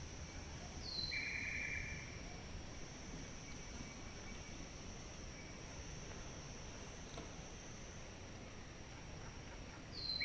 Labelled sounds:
Bower's Shrikethrush (Colluricincla boweri)
- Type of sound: call